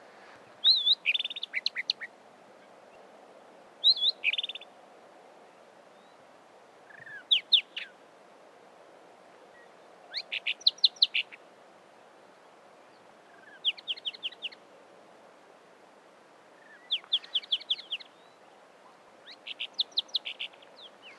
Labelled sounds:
Layard's Warbler (Curruca layardi)
- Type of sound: song
- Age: adult
- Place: Emthanjeni Local Municipality, Bo-Karoo, Northern Cape, South Africa
- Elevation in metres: 1400
- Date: 2020-10-16 07:00
- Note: Bird heard calling from bushes at the base of a rocky outcrop in spring time